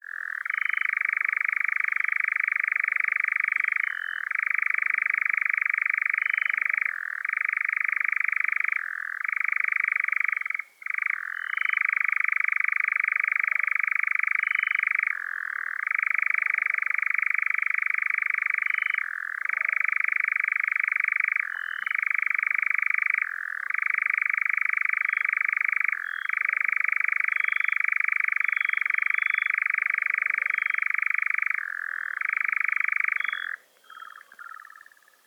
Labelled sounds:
European Nightjar (Caprimulgus europaeus)
- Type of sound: song
- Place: Fındıklı Köyü, Gelibolu, Çanakkale, Turkey
- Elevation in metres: 298
- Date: 2018-07-21 05:10